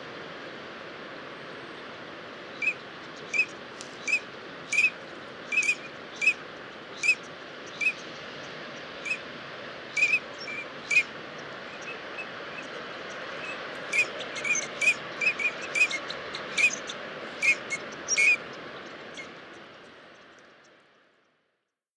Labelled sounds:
Eurasian Teal (Anas crecca)
- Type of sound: call